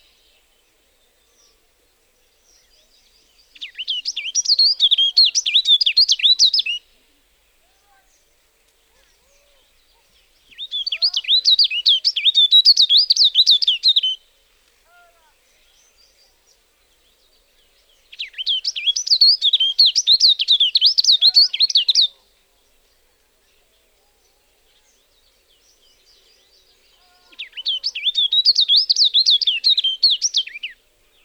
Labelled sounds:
Rufous-vented Grass Babbler (Laticilla burnesii)
- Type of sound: song